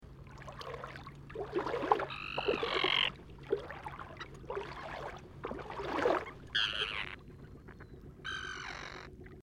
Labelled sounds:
White-cheeked Tern (Sterna repressa)
- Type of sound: call
- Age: adult
- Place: Gayal, Al Bad, Tabuk Province, Saudi Arabia
- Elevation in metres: 0
- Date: 2021-05-31 08:30